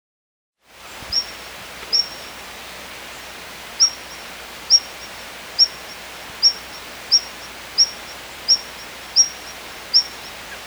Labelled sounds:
Rufous-gorgeted Flycatcher (Ficedula strophiata)
- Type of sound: call, song
- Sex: male
- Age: adult
- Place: Dhap Kharka camp, Sankhuwasabha (near Yaphu), Koshi, Eastern Development Region, Nepal
- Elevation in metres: 2600
- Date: 1990-03-31 07:20